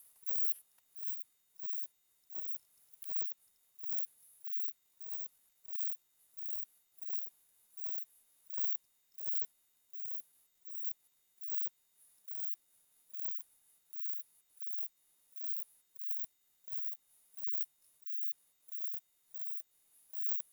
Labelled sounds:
Lucasinova nigromarginata
- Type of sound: calling song
- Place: Arrondissement de Béziers (near Vendres), Hérault, Occitanie, France
- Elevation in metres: 0
- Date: 2023-07-10 17:30